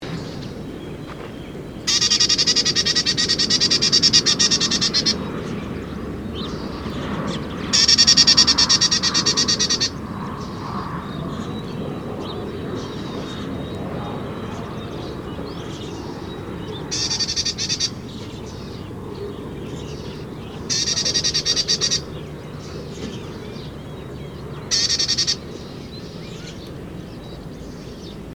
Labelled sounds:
Lesser Whitethroat (Curruca curruca)
- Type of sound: call
- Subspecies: halimodendri
- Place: Al Batinah North Governorate, Oman
- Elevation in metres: 10
- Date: 2018-11-10 08:00